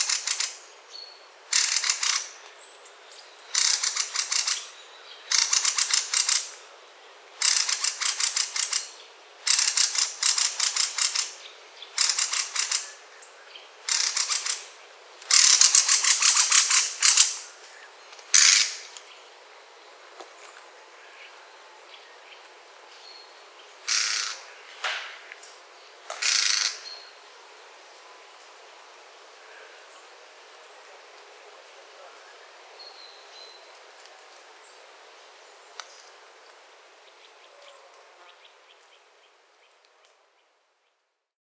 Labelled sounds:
Mistle Thrush (Turdus viscivorus)
- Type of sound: call